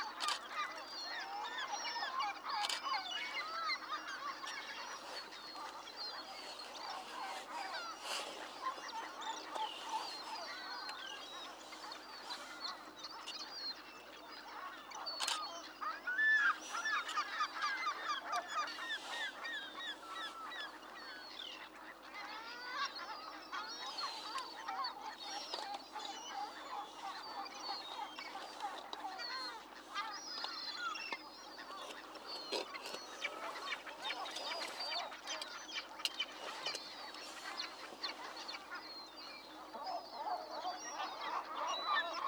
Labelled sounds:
Glaucous Gull (Larus hyperboreus)